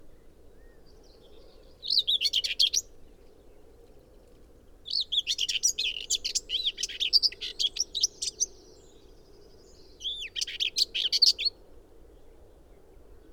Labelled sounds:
Common Whitethroat (Curruca communis)
- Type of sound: song
- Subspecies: communis
- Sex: male
- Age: adult
- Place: Ryedale District(near Helperthorpe), North Yorkshire, England, United Kingdom
- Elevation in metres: 80
- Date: 2020-07-13 07:43
- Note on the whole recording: Whitethroat song ... dpa 4060s in parabolic to Mixpre3 ... not edited ... background noise